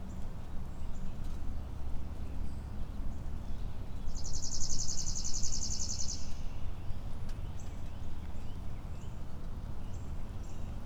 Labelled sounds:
Chipping Sparrow (Spizella passerina)
- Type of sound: song